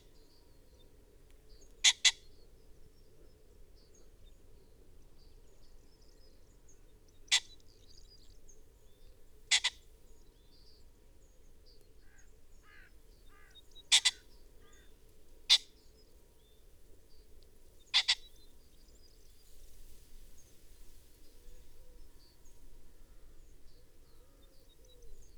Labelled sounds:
Common Pheasant (Phasianus colchicus)